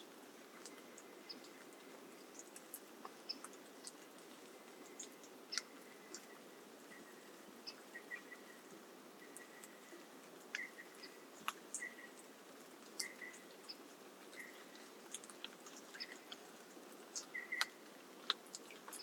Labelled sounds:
European Green Woodpecker (Picus viridis)
- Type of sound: call